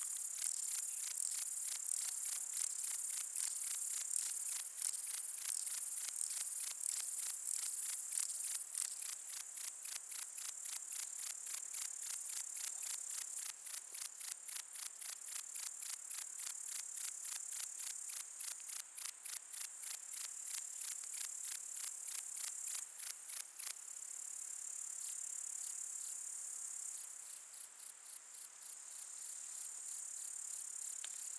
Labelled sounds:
Grey Bush-Cricket (Platycleis albopunctata)
- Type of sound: calling song
- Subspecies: albopunctata
- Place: Arrondissement de Gap (near Orcières), Hautes-Alpes, Provence-Alpes-Côte d'Azur, France
- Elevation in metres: 1600
- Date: 2021-08-13 19:00